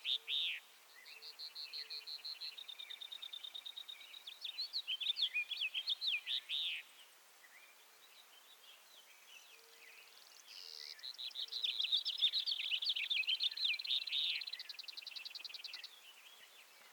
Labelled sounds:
Brewer's Sparrow (Spizella breweri)
- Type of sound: song